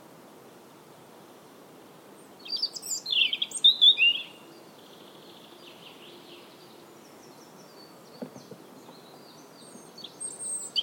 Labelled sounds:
European Robin (Erithacus rubecula)
- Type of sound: song